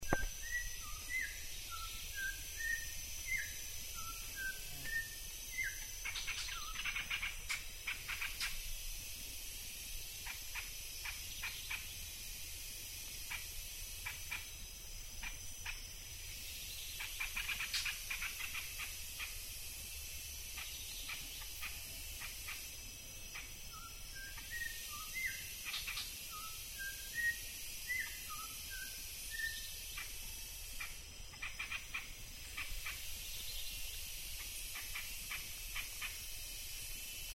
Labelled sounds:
Sooty Ant Tanager (Habia gutturalis)
- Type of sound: call, song
- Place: Bellavista Reserve, Victoria, Caldas, Colombia
- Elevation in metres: 1000
- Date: 2011-07-28 08:00